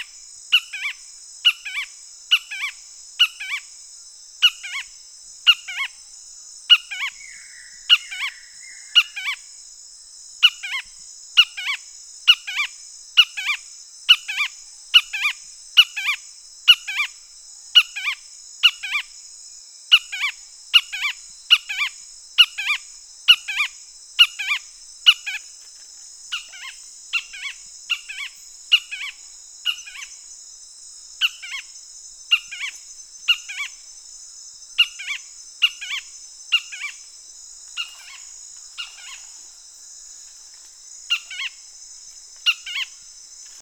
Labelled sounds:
Ruddy Spinetail (Synallaxis rutilans)
- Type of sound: song